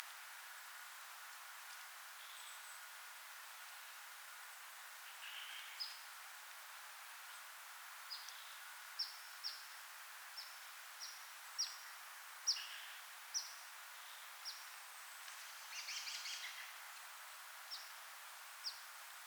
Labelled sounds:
Black Phoebe (Sayornis nigricans)
- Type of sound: call
- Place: Smith Bybee Wetlands, North Portland, Multnomah County, Oregon, United States
- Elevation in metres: 0
- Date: 2020-11-11 15:33